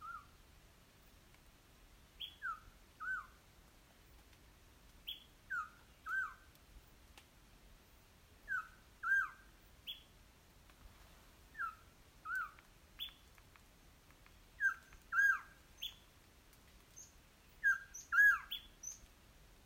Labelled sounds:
Crested Quetzal (Pharomachrus antisianus)